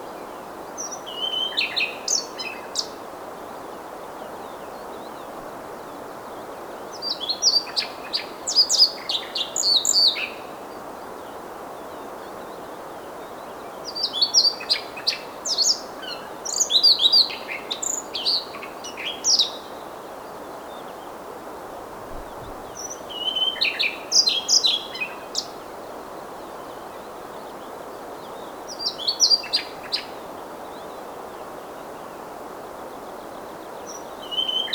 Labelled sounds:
Siberian Rubythroat (Calliope calliope)